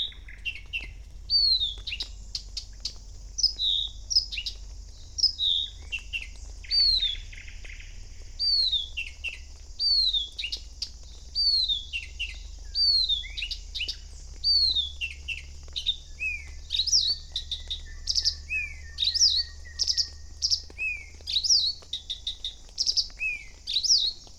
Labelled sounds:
Blyth's Reed Warbler (Acrocephalus dumetorum)
- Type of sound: song